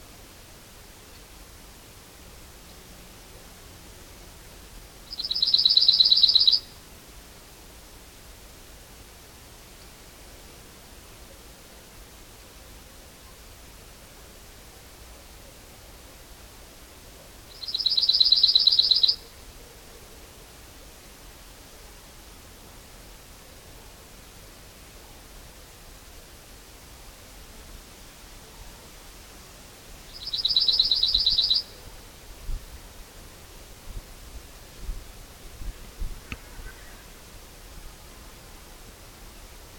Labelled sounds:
Cirl Bunting (Emberiza cirlus)
- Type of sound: song